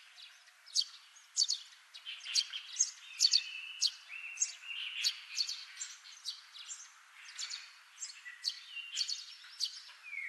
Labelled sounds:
Eurasian Tree Sparrow (Passer montanus)